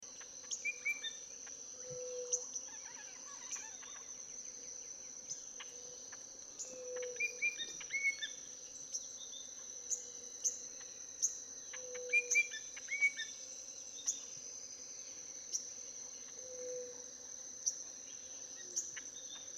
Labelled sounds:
Velvet-fronted Grackle (Lampropsar tanagrinus)
- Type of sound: call, song
- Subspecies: boliviensis
- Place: RN Chuchini, Beni Department, Bolivia
- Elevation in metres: 150
- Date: 2021-11-08 06:22